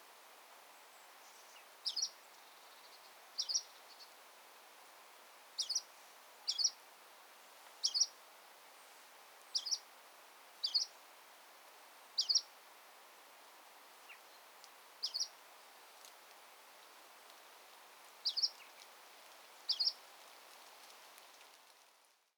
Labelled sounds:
Hume's Leaf Warbler (Phylloscopus humei)
- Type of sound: call